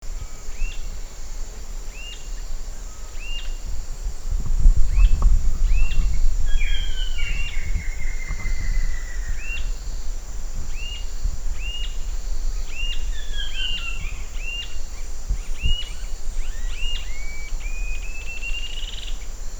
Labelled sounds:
Bluish-fronted Jacamar (Galbula cyanescens)
- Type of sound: call, song
- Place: Ramal Icuriã, Assis Brasil, Acre, Brazil
- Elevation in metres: 320
- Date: 2013-06-26 07:30